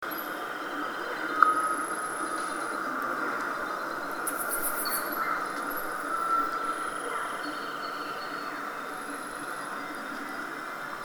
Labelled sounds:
Great Tinamou (Tinamus major)
- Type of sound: song
- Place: Purus River, Boca do Acre, State of Amazonas, Brazil
- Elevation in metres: 150
- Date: 2017-07-21 07:00
- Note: FCF02269 - Fonoteca Casa da Floresta